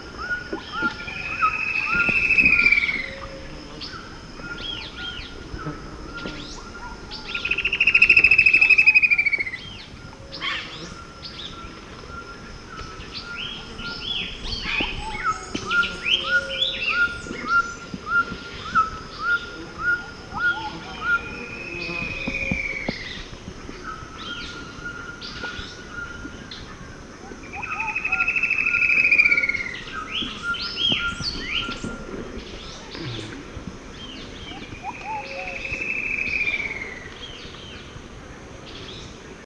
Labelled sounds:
Straight-billed Woodcreeper (Dendroplex picus)
- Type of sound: song